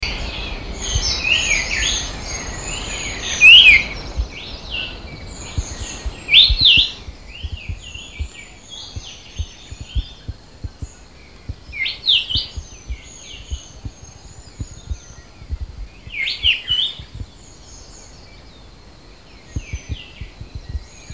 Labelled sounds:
Yellow-bellied Whistler (Pachycephala philippinensis)
- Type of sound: call, song
- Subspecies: boholensis
- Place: Rajah Sikatuna NP, Bohol, Philippines
- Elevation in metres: 380
- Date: 1998-02-25 08:00